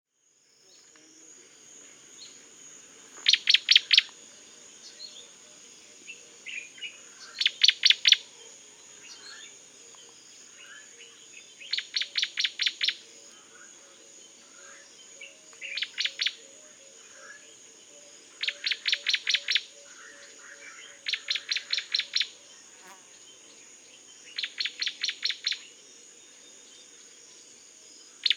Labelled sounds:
Grey-backed Camaroptera (Camaroptera brevicaudata)
- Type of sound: song
- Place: Kakum NP, Ghana
- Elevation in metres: 140
- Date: 2017-11-06 07:36